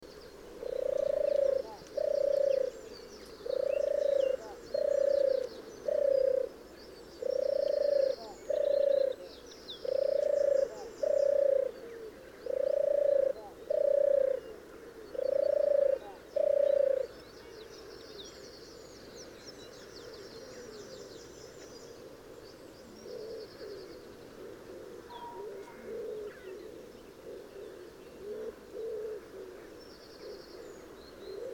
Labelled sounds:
European Turtle Dove (Streptopelia turtur)
- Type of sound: song
- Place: Kelling Heath, Norfolk, United Kingdom
- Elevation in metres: 30
- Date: 2013-07-09 05:54